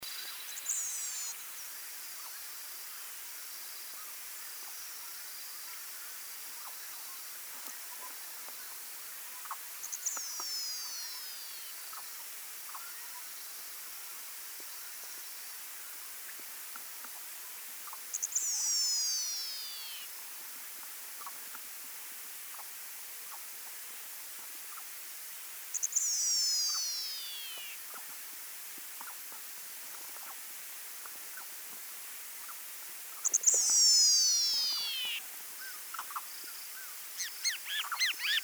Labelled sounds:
Yellowish Pipit (Anthus lutescens)
- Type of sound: call, song
- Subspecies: lutescens
- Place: Estancia Cambaras, Santa Cruz, Bolivia
- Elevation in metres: 100
- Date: 1999-07-31 08:30
- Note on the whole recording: Natural song and calls from a bird, all but the first song were given in skylarking flight (second through fifth were consecutive songs given without landing in between). After the fifth song, the bird landed and called (0:50, and again at 1:03), and my approach caused it to fly up, eventually performing another song flight. Wet pasture